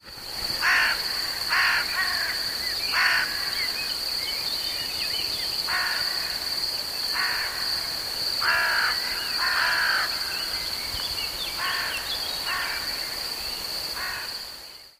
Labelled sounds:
Carrion Crow (Corvus corone)
- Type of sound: call
- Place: les Sagnes, France
- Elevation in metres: 1000
- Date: 2011-07-05 21:00